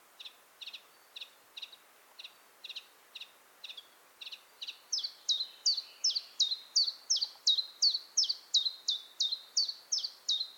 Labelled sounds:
Common Chiffchaff (Phylloscopus collybita)
- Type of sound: song
- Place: Gridino, Kemsky District, Kareliya Republits, Russian Federation
- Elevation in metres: 20
- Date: 2019-07-10 13:45